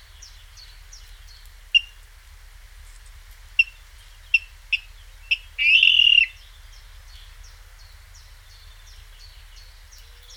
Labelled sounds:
Water Rail (Rallus aquaticus)
- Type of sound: call